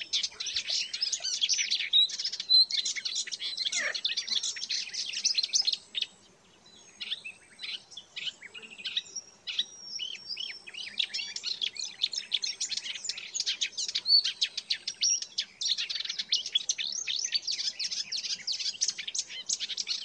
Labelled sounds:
Marsh Warbler (Acrocephalus palustris)